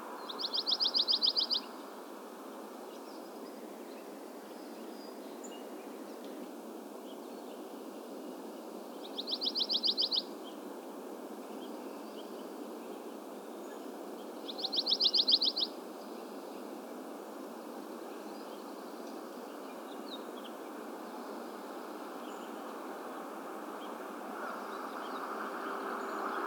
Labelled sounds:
Dark-eyed Junco (Junco hyemalis)
- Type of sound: song